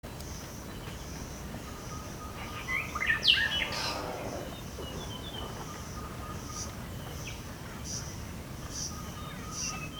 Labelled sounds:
Buff-streaked Chat (Campicoloides bifasciatus)
- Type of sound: song
- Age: adult
- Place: Dududu (near Emahlathini), Ugu District Municipality, KwaZulu-Natal, South Africa
- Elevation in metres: 240
- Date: 2023-12-21 08:30